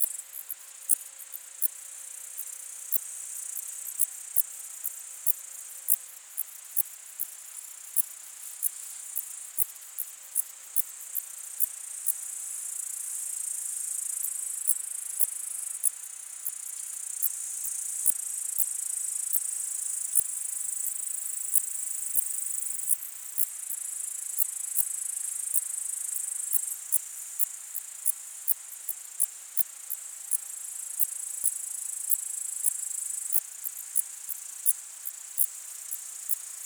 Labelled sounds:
Dark Bush-cricket (Pholidoptera griseoaptera)
- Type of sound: calling song